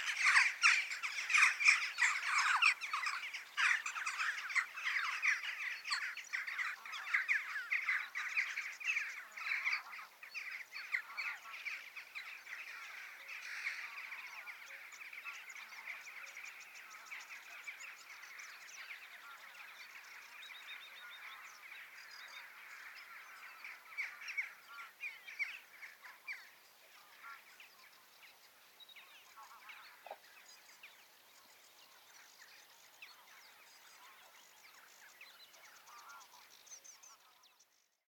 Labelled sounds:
Western Jackdaw (Coloeus monedula)
- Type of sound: flight call